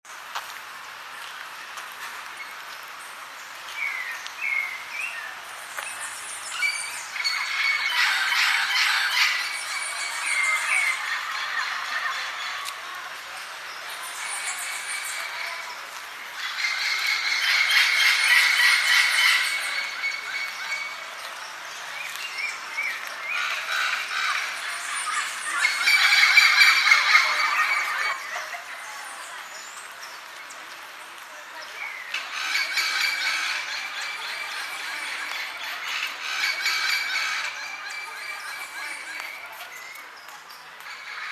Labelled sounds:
Orange-winged Amazon (Amazona amazonica)
- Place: Ibagué, Ibagué, Tolima, Colombia
- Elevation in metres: 1100
- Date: 2022-02-21 17:30